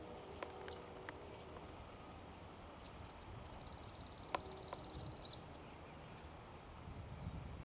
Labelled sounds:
Northern Parula (Setophaga americana)
- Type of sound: song
- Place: Augusta, Richmond, Georgia, United States
- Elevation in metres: 40
- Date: 2013-04-05 14:30
- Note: Less common song type than XC131885